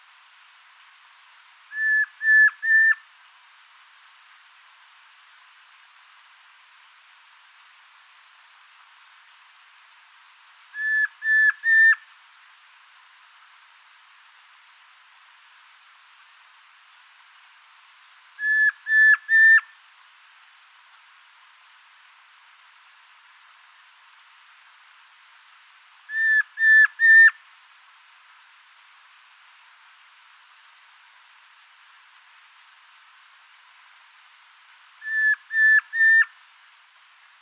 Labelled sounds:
Rufous-faced Antpitta (Grallaria erythrotis)
- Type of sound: song
- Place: Bosque Siberia, Santa Cruz, Bolivia
- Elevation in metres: 2600
- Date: 2015-05-05 08:00